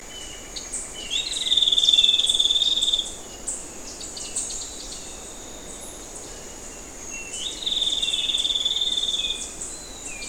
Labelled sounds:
Trilling Gnatwren (Ramphocaenus melanurus)
- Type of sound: song
- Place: Carara NP, Puntarenas, Costa Rica
- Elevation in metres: 0
- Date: 1991-12-23 10:30
- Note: ID certainty 80%. (Archiv. tape 21 side A track 14 seq. A)